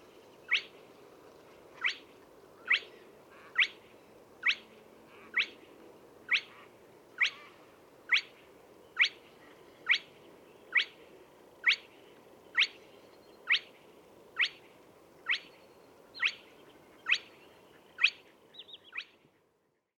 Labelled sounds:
Spotted Crake (Porzana porzana)
- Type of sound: song